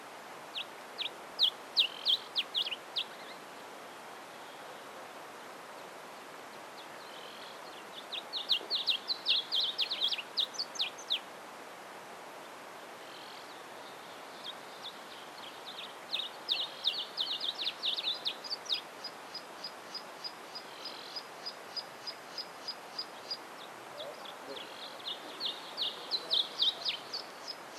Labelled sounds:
Cape Bunting (Emberiza capensis)
- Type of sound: song
- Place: Barkly East, Drakensberg District, Eastern Cape, South Africa
- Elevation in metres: 2400
- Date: 2016-10-23 10:00